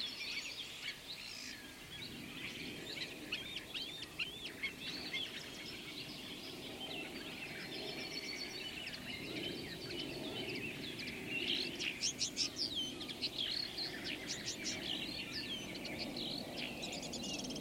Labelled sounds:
Red-backed Shrike (Lanius collurio)